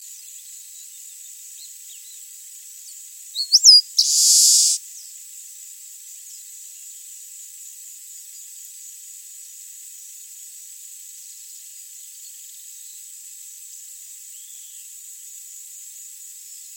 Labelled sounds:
Red-breasted Blackbird (Leistes militaris)
- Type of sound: song
- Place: Route de Guatemala (Kourou), French Guiana
- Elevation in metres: 10
- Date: 2018-03-06 10:30